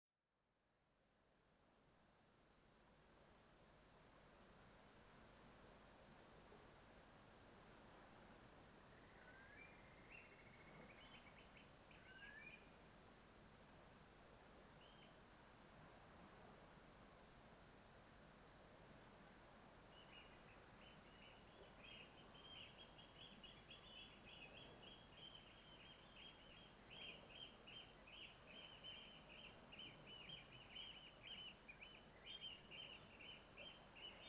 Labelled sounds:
Eurasian Oystercatcher (Haematopus ostralegus)
- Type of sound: nocturnal flight call, wing beats
- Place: Rùm, Highland Council, Scotland, United Kingdom
- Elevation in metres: 10
- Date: 2021-07-22 00:27